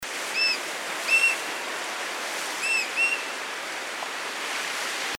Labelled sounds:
Blackish Oystercatcher (Haematopus ater)
- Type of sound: song
- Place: Pucusana, Lima, Peru
- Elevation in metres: 280
- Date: 2015-08-11 08:30
- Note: Calls given by members of a pair (same as in XC267546) as they flew past from sea cliff perch